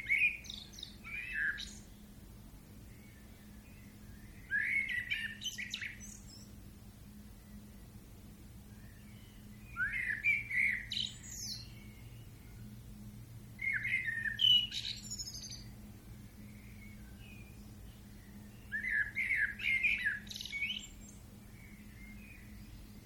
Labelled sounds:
Common Blackbird (Turdus merula)
- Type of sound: song